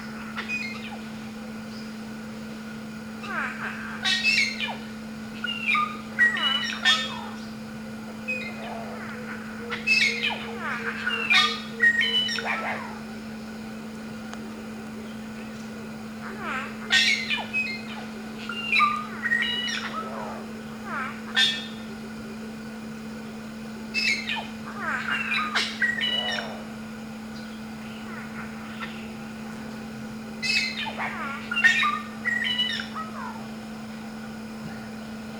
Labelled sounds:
Splendid Starling (Lamprotornis splendidus)
- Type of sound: song